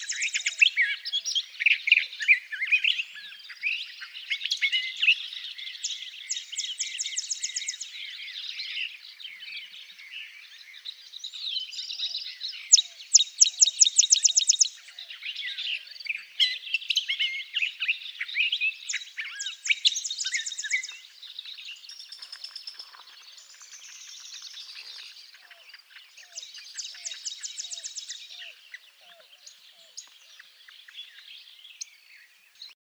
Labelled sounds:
Rufous-winged Sparrow (Peucaea carpalis)
- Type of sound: song